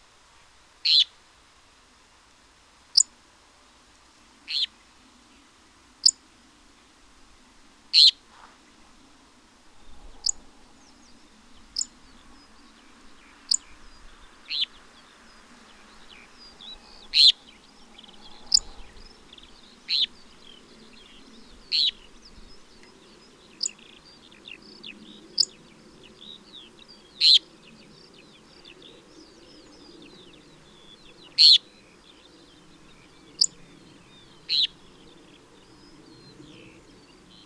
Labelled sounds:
Corn Bunting (Emberiza calandra)
- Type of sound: call